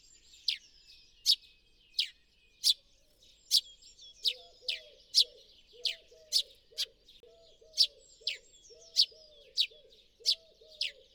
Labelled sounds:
Eurasian Tree Sparrow (Passer montanus)
- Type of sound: call
- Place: Ryedale District (near Helperthorpe), North Yorkshire, England, United Kingdom
- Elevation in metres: 80
- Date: 2017-04-15 05:38